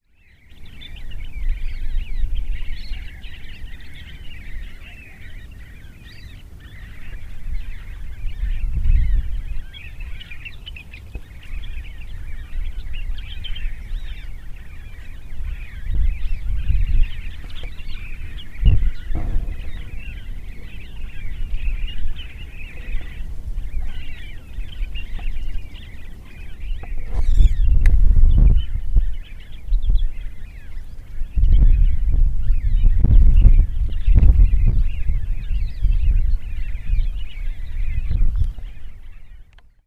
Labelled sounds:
Grey Hypocolius (Hypocolius ampelinus)
- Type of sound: call
- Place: Lulu Island, Abu Dhabi, United Arab Emirates
- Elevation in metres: 0
- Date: 2014-11-13 15:30